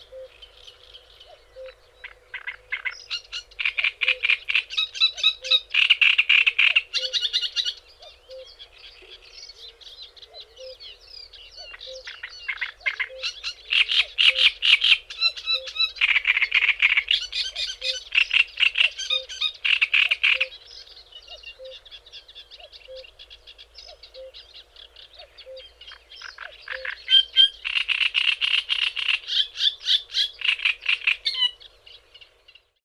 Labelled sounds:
Great Reed Warbler (Acrocephalus arundinaceus)
- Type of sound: song